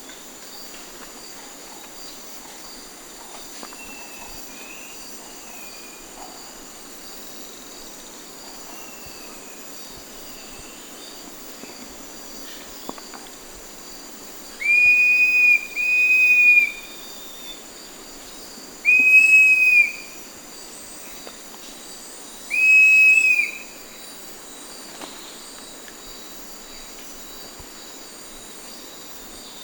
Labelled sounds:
Cinereous Mourner (Laniocera hypopyrra)
- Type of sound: song